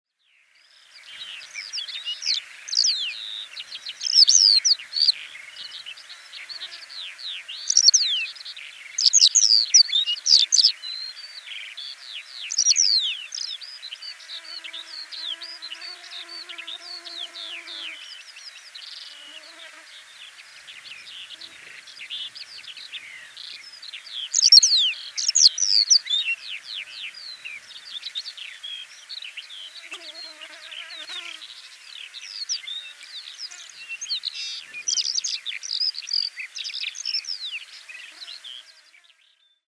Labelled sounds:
Black Lark (Melanocorypha yeltoniensis)
- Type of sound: song
- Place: Korgalzhyn region, Akmola, Kazakhstan
- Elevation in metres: 300
- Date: 2013-05-07 19:20